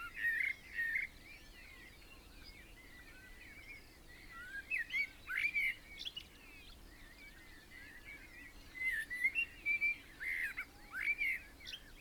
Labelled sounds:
Common Blackbird (Turdus merula)